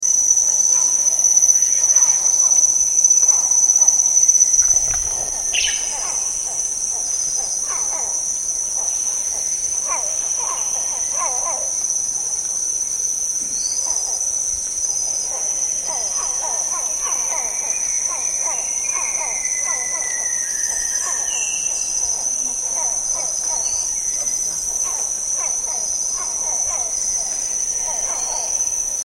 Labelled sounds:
Rufous Hornbill (Buceros hydrocorax)
- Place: PICOP, Bislig, Mindanao, Philippines
- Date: 2009-05-08 07:00